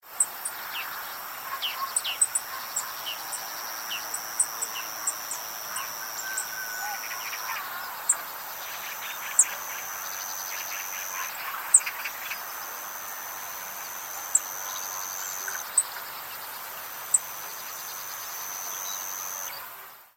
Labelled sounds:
Black-faced Bunting (Emberiza spodocephala)
- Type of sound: call
- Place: West Daejeon, South Korea
- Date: 2011-10-21 09:40